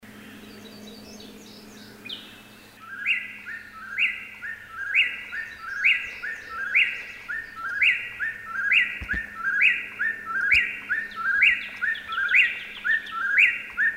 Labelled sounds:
Eastern Whip-poor-will (Antrostomus vociferus)
- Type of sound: song
- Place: Foothills Parkway, Walland, Tennessee, United States
- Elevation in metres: 400
- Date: 2012-05-06
- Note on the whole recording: Singing from the ground on the grassy verge next to the road, you can hear the 'tock' note at the beginning of each song, managed to get a picture of it later singing from a tree branch